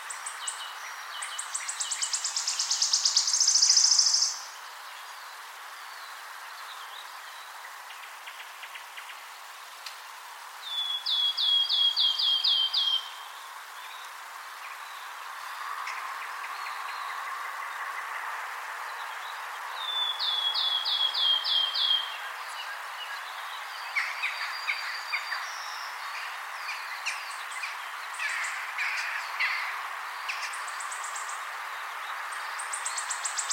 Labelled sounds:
Wood Warbler (Phylloscopus sibilatrix)